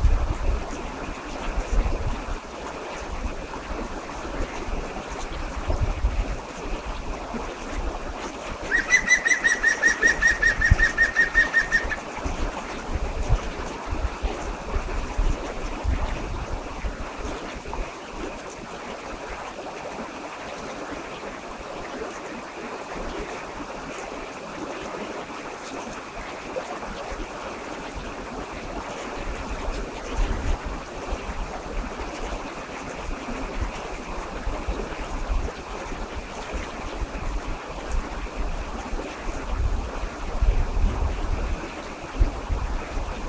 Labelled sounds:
European Green Woodpecker (Picus viridis)
- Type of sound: call